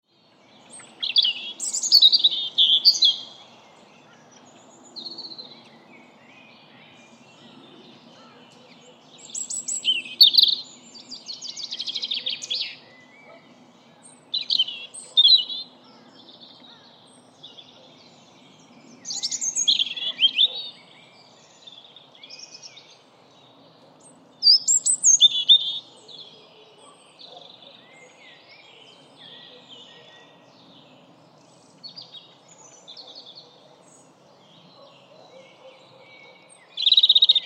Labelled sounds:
European Robin (Erithacus rubecula)
- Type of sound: song
- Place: Sisalde, Ames, A Coruña, Galicia, Spain
- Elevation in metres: 30
- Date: 2022-02-27 19:00